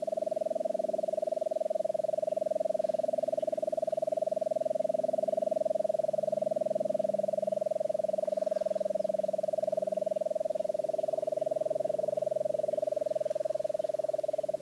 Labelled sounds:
Lesser Nighthawk (Chordeiles acutipennis)